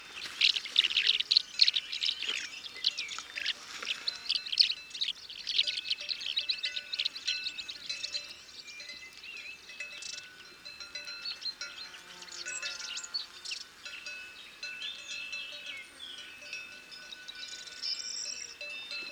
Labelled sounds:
Greater Short-toed Lark (Calandrella brachydactyla)
- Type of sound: flight call
- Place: Arrondissement de Bastia (near Rogliano), Haute-Corse, Corsica, France
- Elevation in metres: 10
- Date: 2023-05-05 09:00